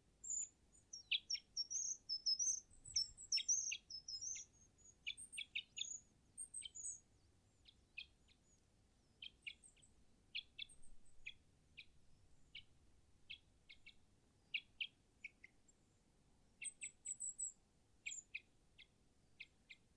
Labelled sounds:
Red Crossbill (Loxia curvirostra)